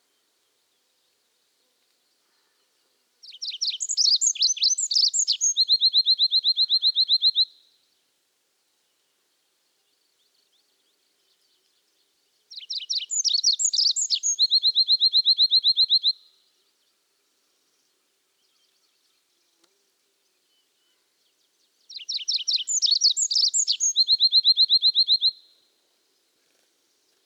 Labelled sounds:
Olive-backed Pipit (Anthus hodgsoni)
- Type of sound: song